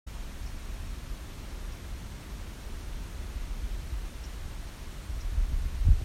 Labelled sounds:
Northern Waterthrush (Parkesia noveboracensis)
- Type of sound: alarm call
- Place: Corvo Island (near Corvo), Açores, Portugal
- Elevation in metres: 220
- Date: 2020-01-29 16:30